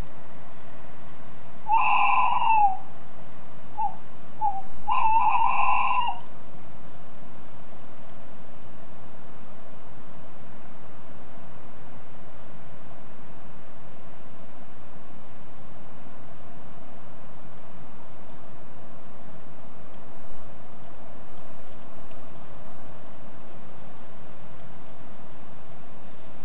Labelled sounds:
Tawny Owl (Strix aluco)